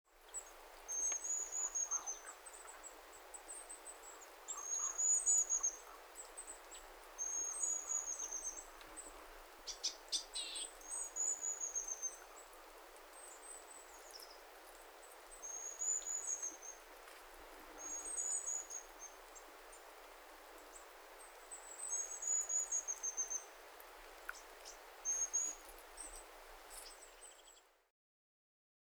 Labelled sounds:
European Crested Tit (Lophophanes cristatus)
- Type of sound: call
- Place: Gmina Lipowiec Kościelny, mławski, mazowieckie, Poland
- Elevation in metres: 170
- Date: 2017-02-25 09:30